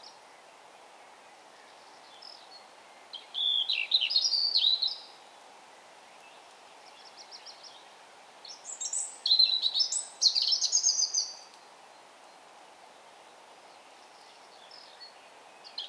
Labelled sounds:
European Robin (Erithacus rubecula)
- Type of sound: song